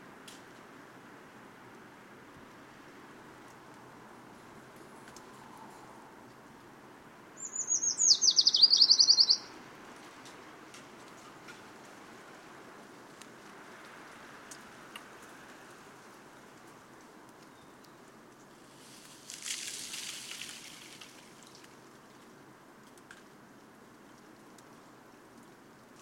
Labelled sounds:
Eurasian Treecreeper (Certhia familiaris)
- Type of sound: song